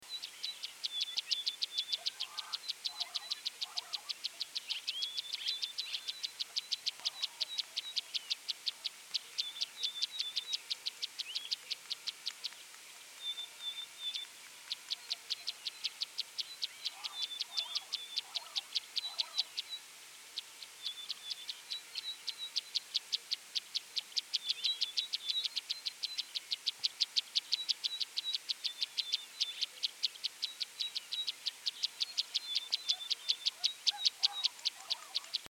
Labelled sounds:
Yellow-breasted Pipit (Anthus chloris)
- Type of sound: call
- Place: Matatiele reserve highlands, Matatiele Local Municipality, Alfred Nzo, Eastern Cape, South Africa
- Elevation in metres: 2000
- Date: 2019-11-13 06:20